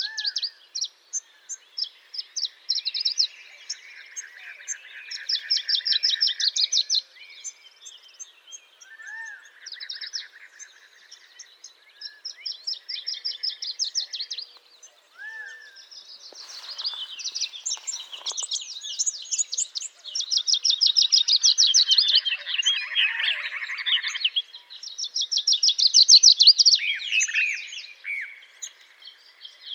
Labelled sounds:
Lucy's Warbler (Leiothlypis luciae)